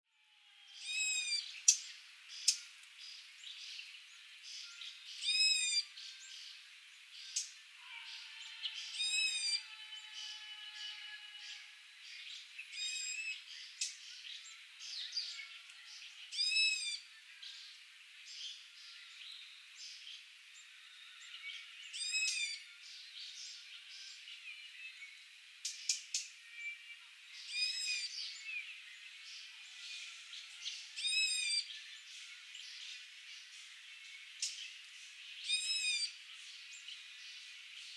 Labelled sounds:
Black Bulbul (Hypsipetes leucocephalus)
- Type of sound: call
- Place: Heilongtan Park, Lijiang, Yunnan, China
- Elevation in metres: 2400
- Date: 2021-07-12 09:00